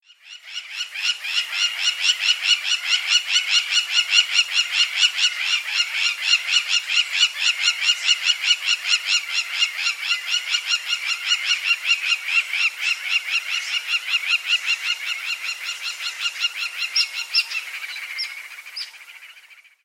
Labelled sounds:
Crowned Lapwing (Vanellus coronatus)
- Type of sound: flight call
- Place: Shaw Park, Bathurst District, Eastern Cape, South Africa
- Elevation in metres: 70
- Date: 2018-08-03 09:27
- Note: Group flying overhead